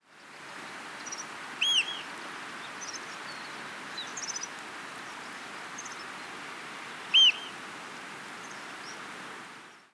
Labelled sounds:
Eurasian Oystercatcher (Haematopus ostralegus)
- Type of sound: call
- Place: Santa Maria (near Tavira), Tavira, Faro, Portugal
- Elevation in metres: 0
- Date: 2019-10-31 10:15